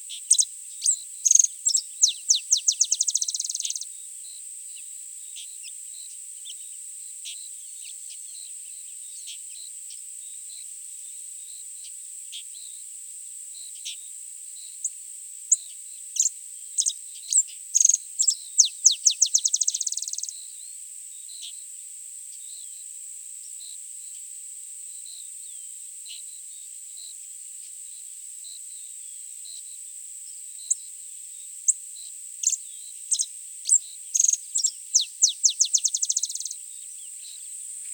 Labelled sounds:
Botteri's Sparrow (Peucaea botterii)
- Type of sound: song